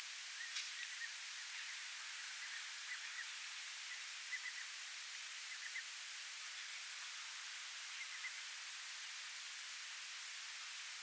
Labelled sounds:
Eurasian Whimbrel (Numenius phaeopus)
- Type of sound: nocturnal flight call
- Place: Bremerhaven, Bremen, Germany
- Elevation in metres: 10
- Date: 2020-09-12 00:30